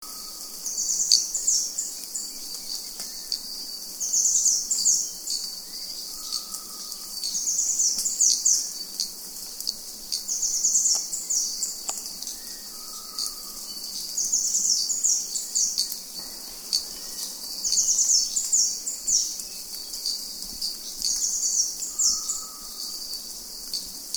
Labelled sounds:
Rufous-headed Tanager (Hemithraupis ruficapilla)
- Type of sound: song
- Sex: male
- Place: São Miguel Arcanjo, São Paulo, Brazil
- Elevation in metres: 800
- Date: 2017-10-26 09:00
- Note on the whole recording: FCF2327 - Fonoteca Casa da Floresta